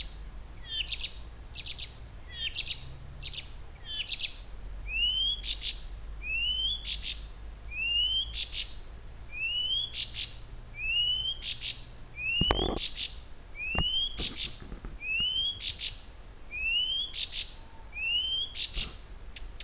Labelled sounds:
Blyth's Reed Warbler (Acrocephalus dumetorum)
- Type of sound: song